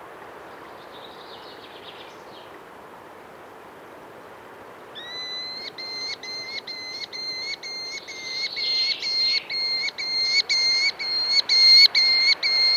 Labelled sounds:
Merlin (Falco columbarius)
- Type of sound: call